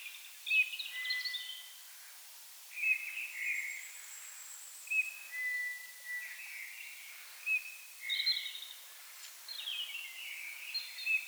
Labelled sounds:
Eurasian Bullfinch (Pyrrhula pyrrhula)